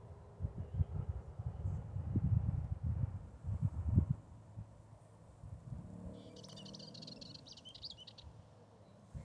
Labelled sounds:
Dartford Warbler (Curruca undata)
- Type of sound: song
- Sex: male
- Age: adult
- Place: Arenzano, Metropolitan City of Genoa, Liguria, Italy
- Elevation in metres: 280
- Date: 2023-03-18 14:18